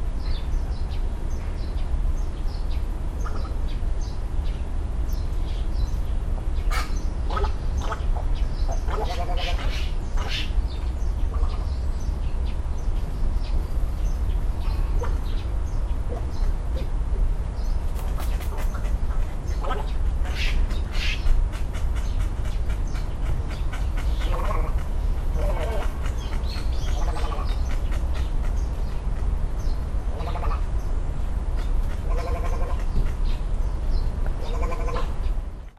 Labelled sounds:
Little Egret (Egretta garzetta)
- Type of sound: call